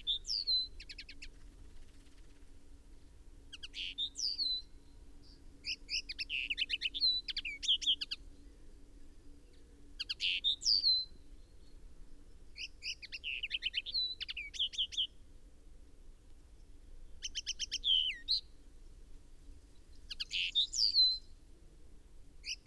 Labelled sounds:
Common Linnet (Linaria cannabina)
- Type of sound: song